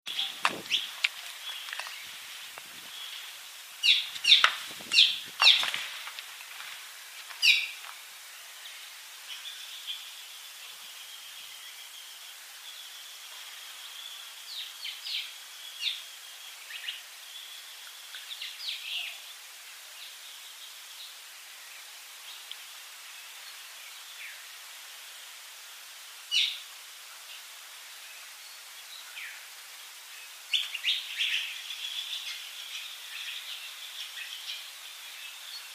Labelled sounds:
Cave Swallow (Petrochelidon fulva)
- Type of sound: call
- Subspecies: citata
- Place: Yucatan, Uxmal Ruins, Mexico
- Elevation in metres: 40
- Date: 2009-06-08 10:30